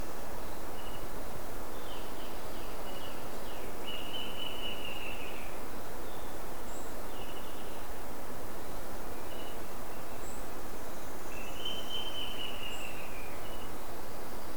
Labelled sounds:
Parker's Antbird (Cercomacroides parkeri)
- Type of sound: song
- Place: Cañón del río Barbas, Filandia, Quindío, Colombia
- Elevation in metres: 1800
- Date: 2007-11-19 10:10